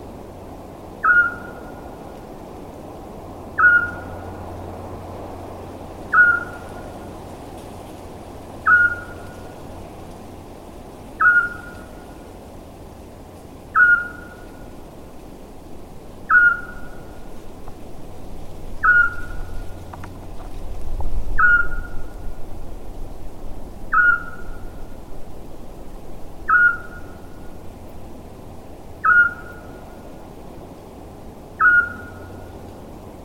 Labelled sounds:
Eurasian Scops Owl (Otus scops)
- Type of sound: song